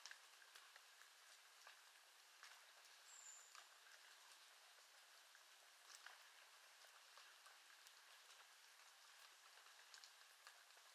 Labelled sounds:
Eared Quetzal (Euptilotis neoxenus)
- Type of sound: song